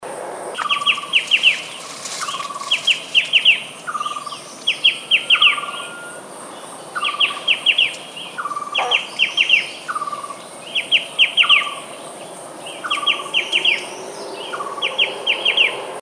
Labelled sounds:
Dalat Shrike-babbler (Pteruthius annamensis)
- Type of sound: song
- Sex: male
- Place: east of Ho Tuyen Lam Lake, Dalat Plateau, Lam Ha District, Lâm Đồng, Vietnam
- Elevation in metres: 1500
- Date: 2014-03-04 08:08
- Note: Same individual as XC175741